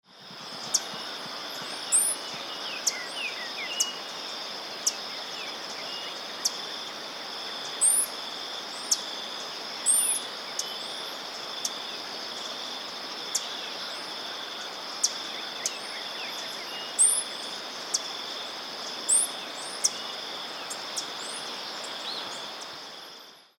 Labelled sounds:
Paradise Tanager (Tangara chilensis)
- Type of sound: call, song
- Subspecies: chilensis
- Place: Zumba, Zamora Chinchipe, Ecuador
- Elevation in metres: 1200
- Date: 2017-10-04 08:00